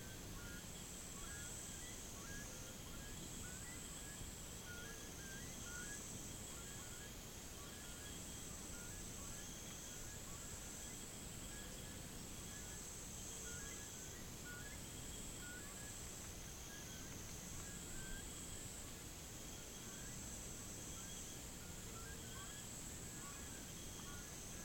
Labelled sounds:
Chestnut-winged Chachalaca (Ortalis garrula)
- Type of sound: call, song
- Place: Isla de Tierra Bomba, Cartagena, Bolívar, Colombia
- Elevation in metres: 100
- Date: 1996-08-01